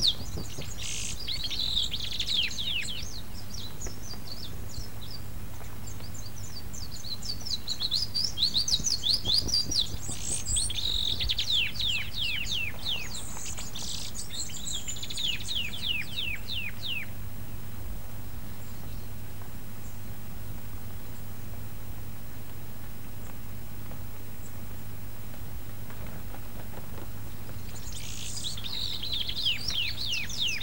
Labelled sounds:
Slaty Brushfinch (Atlapetes schistaceus)
- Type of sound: Song
- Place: Entre La Romelia y El Planchon (PNN Munchique), Charguayaco, Vereda La Romelia, Mpio El Tambo, Cauca, Colombia
- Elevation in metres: 2300
- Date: 2000-09-30 06:30